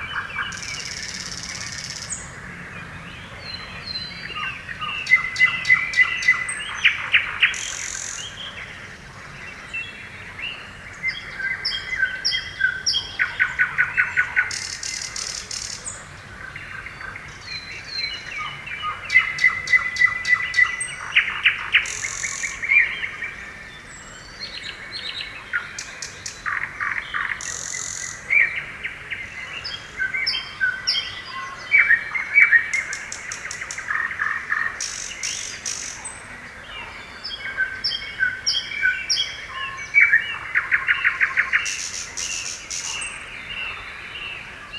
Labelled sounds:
Thrush Nightingale (Luscinia luscinia)
- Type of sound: song